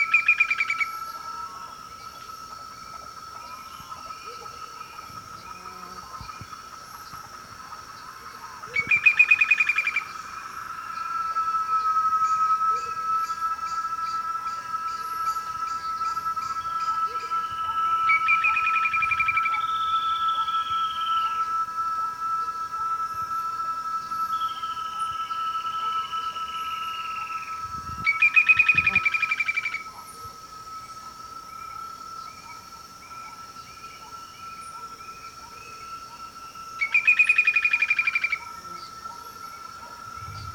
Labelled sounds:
Dusky Antbird (Cercomacroides tyrannina)
- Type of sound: song